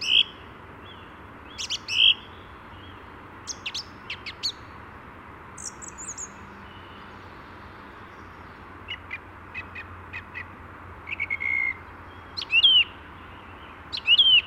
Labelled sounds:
Song Thrush (Turdus philomelos)
- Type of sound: song